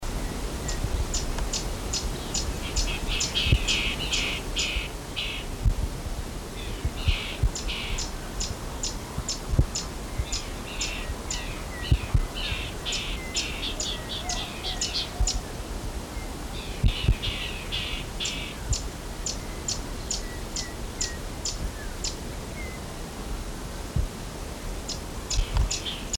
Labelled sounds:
Grass Wren (Cistothorus platensis)
- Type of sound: call
- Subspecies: tolimae
- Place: Colombia Finca Yerbabuenal (sobre Toche), canon del rio Toche, Tolima, Colombia
- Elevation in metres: 2400
- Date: 1998-10-02 06:45